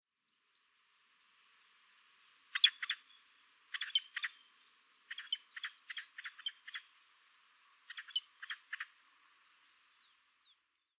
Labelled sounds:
Peregrine Falcon (Falco peregrinus)
- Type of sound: call
- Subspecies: brookei
- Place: Segovia provincia, Spain
- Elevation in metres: 850
- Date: 2022-03-07 11:00